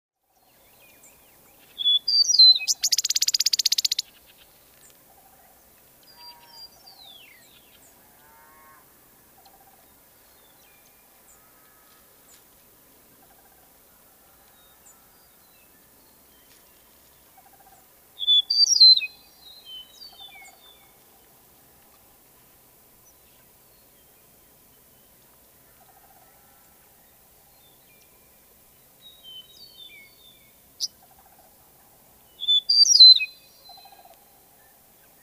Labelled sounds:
Eastern Meadowlark (Sturnella magna)
- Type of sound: call, flight call, song
- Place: River Lakes Conservation Area near Viera, Brevard Co, Florida, United States
- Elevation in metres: 0
- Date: 2018-03-15 08:10
- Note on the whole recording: one on fence, flight call at end of recording, ranch grassland